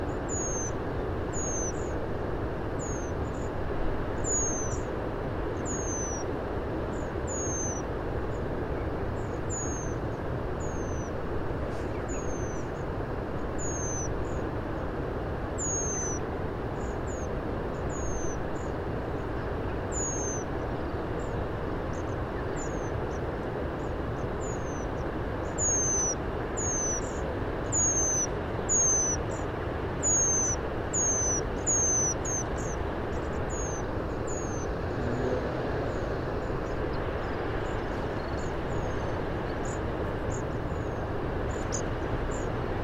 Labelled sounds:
White-browed Tit-warbler (Leptopoecile sophiae)
- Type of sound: begging call, call
- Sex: female, male
- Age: adult, juvenile
- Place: Warila, India
- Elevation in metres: 3800
- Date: 2023-08-12 09:00
- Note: pair with 4+ babies